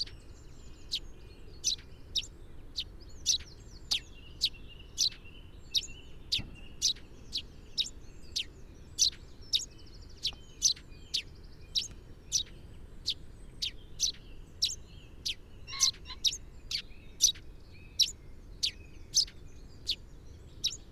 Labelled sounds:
Eurasian Tree Sparrow (Passer montanus)
- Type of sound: call